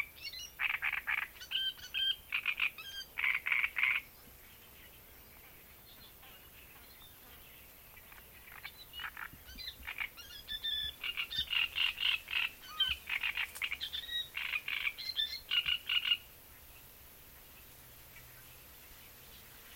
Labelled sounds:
Great Reed Warbler (Acrocephalus arundinaceus)
- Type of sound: song